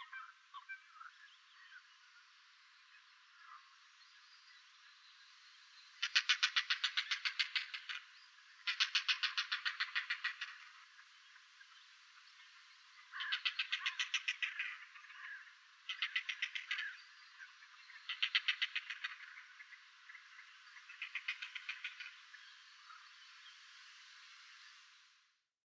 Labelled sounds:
Grey Heron (Ardea cinerea)